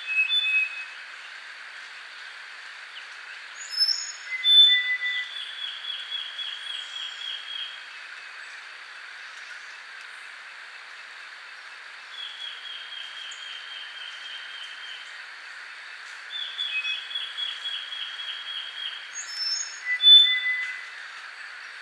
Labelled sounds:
Black-faced Solitaire (Myadestes melanops)
- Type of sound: song